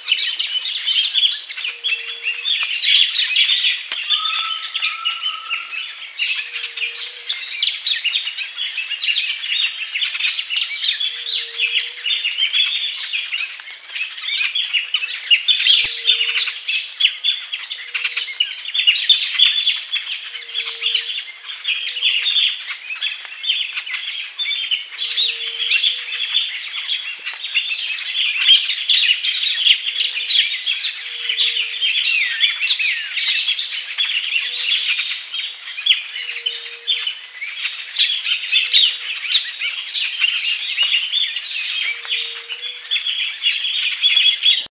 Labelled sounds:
Velvet-fronted Grackle (Lampropsar tanagrinus)
- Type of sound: call